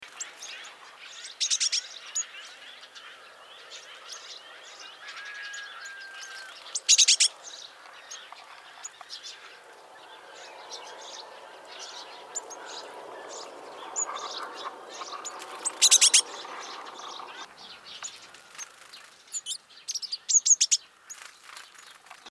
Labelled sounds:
Azure Tit (Cyanistes cyanus)
- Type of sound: call
- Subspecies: yenisseensis
- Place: nr Mongolica Hotel, Songino Khairkhan, Ulaanbaatar, Mongolia
- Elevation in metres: 1200
- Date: 2017-05-24 06:15